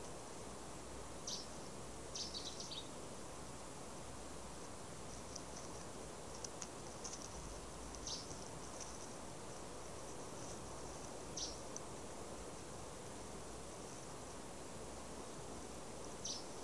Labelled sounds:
Cetti's Warbler (Cettia cetti)
- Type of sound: song